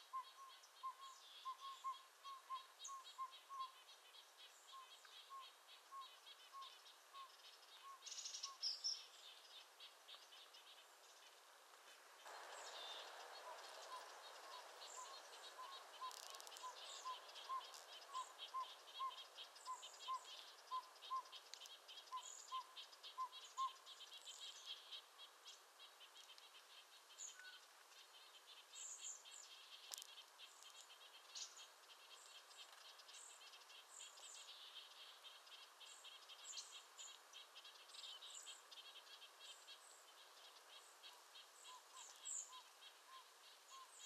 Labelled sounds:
Mountain Pygmy Owl (Glaucidium gnoma)
- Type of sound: call